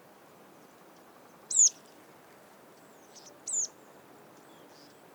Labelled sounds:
Red-throated Pipit (Anthus cervinus)
- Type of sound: call
- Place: Amarapura, Mandalay, Myanmar
- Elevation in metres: 70
- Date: 2019-10-28 10:55